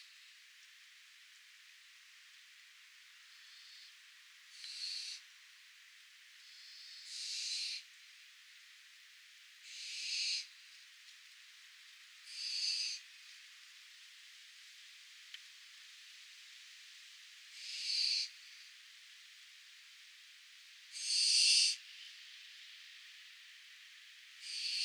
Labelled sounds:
Western Barn Owl (Tyto alba)